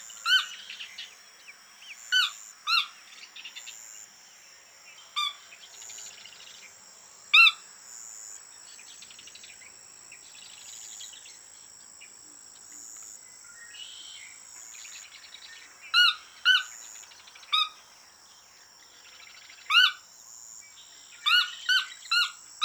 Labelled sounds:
Sora (Porzana carolina)
- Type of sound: call